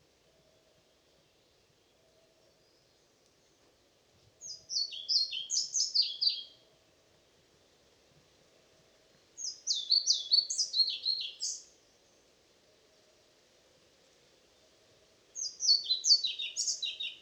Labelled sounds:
European Pied Flycatcher (Ficedula hypoleuca)
- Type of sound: song